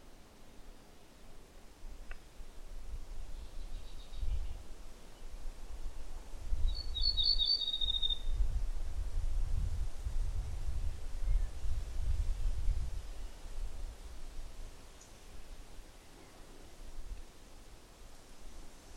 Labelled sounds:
Ortolan Bunting (Emberiza hortulana)
- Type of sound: song